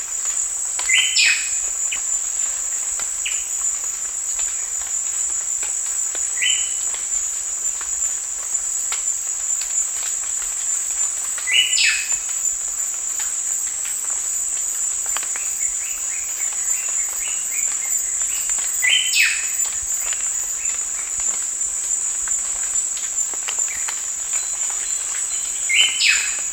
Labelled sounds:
Black-sided Robin (Poecilodryas hypoleuca)
- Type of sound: song
- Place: Waigeo Selatan, Kabupaten Raja Ampat, Papua Barat, Indonesia
- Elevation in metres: 110
- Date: 2017-10-12 07:00